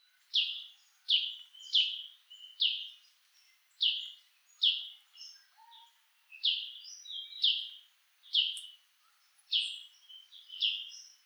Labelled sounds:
Black-headed Bulbul (Brachypodius melanocephalos)
- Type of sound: call
- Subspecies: melanocephalos
- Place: Phou Phanang (SW slope), Vientiane Prefecture, Laos
- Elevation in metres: 300
- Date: 2020-11-08 07:45